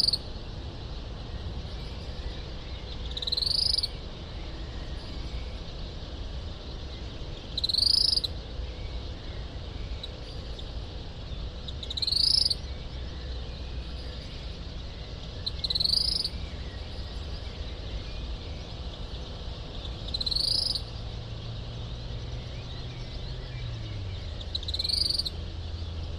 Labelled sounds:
Tropical Kingbird (Tyrannus melancholicus)
- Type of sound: song